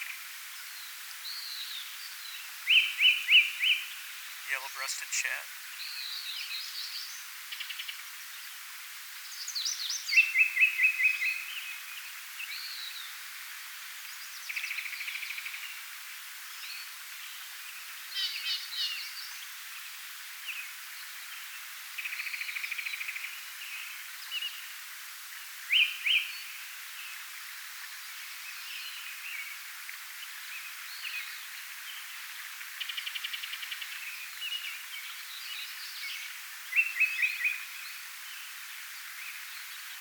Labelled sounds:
Yellow-breasted Chat (Icteria virens)
- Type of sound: song